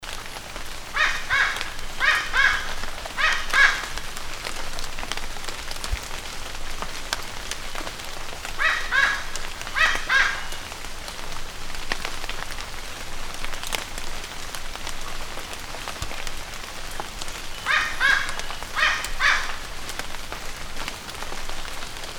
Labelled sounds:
White-billed Crow (Corvus woodfordi)
- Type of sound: call
- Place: Chupukama Ridge Guadalcanal 1400m, Solomon Islands
- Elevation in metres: 1360
- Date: 2015-09-12 12:52